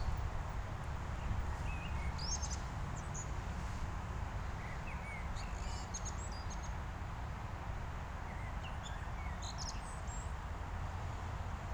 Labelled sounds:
Common Blackbird (Turdus merula)
- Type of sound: song
- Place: Warszawa (near Warsaw), Warsaw, Masovian Voivodeship, Poland
- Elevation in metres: 80
- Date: 2023-03-23 18:15
- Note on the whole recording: Sung by a thrushlike bird with a slightly longish tail perched on one of the higher branches of a tree growing in a meadow next to a forest. The song ended with a Blackbird's call (not in this clip), so I assume it's a Blackbird's song, but it doesn't sound like the usual song of this species--is it still an uncrystallised song occurring so late in the year (which would be called a plastic song at least by some, I believe, due to its volume and resemblance to the fully crystallised song), or is it a fully formed aberrant song (why would it be so aberrant given the large number of conspecifics nearby). Or, then, maybe it's the song (or a not fully formed/aberrant song) of a Mistle Thrush? It was so dark that I could only see the bird's silhouette